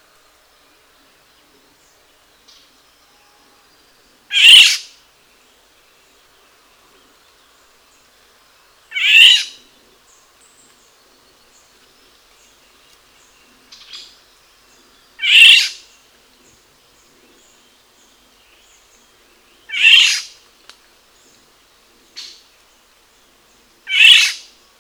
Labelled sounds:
Eurasian Golden Oriole (Oriolus oriolus)